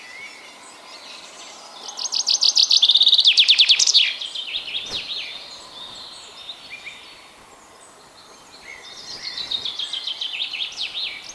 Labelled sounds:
Common Chaffinch (Fringilla coelebs)
- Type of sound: song
- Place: Verkiai Regional Park (near Vilnius), Vilniaus miesto savivaldybė, Vilniaus apskritis, Lithuania
- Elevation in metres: 160
- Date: 2020-05-08 06:00